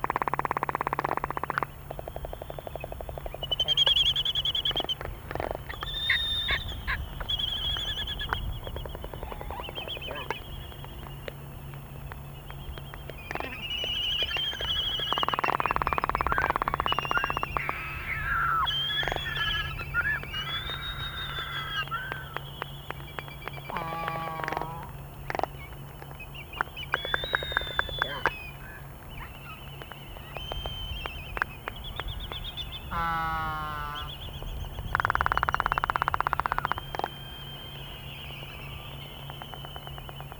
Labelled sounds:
Laysan Albatross (Phoebastria immutabilis)
- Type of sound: call